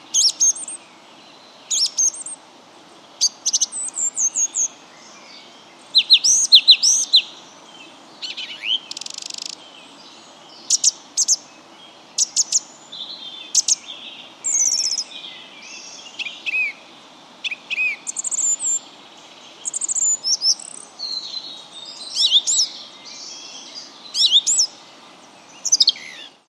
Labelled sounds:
Song Thrush (Turdus philomelos)
- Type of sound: song